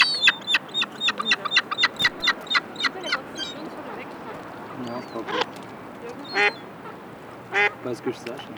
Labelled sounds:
Lesser Black-backed Gull (Larus fuscus)
- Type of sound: call, song
- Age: juvenile
- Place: Reykjavík, Capital Region, Iceland
- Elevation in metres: 40
- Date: 2018-08-17 07:30